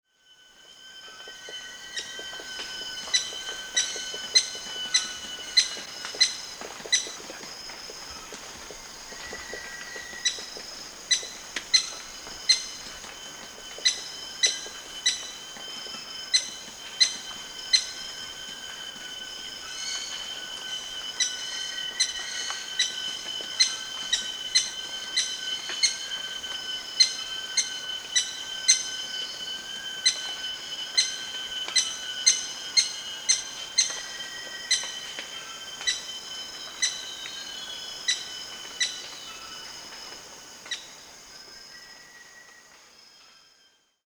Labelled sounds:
Maroon Woodpecker (Blythipicus rubiginosus)
- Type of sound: call
- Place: Danum Valley, Sabah, Borneo, Malaysia
- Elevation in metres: 240